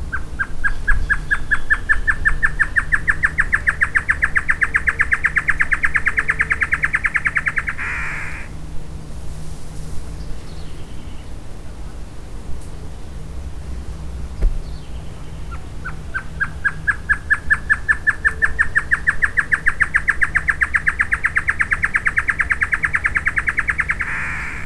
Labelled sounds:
Great Antshrike (Taraba major)
- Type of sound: song